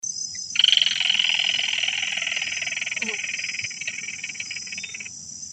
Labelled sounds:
Grey-breasted Crake (Laterallus exilis)
- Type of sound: song
- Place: Rio Aguapeú, Mongaguá, São Paulo, Brazil
- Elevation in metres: 10
- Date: 2016-12-13 06:30